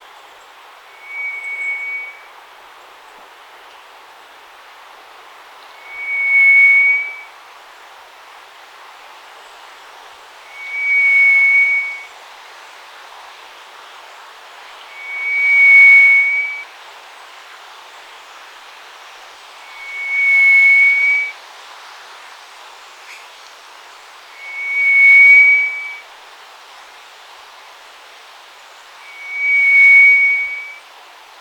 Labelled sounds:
Olive Whistler (Pachycephala olivacea)
- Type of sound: call, song
- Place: Barrington Tops, New South Wales, Australia
- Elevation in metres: 1400
- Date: 2017-01-14 10:30
- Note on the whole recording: Curious repeated single note soft whistle. Bird responded to a single call from this recording I had just made. Male and female present